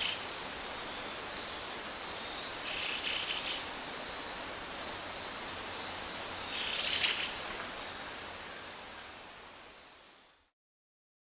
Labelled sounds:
Eyebrowed Jungle Flycatcher (Vauriella gularis)
- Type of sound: alarm call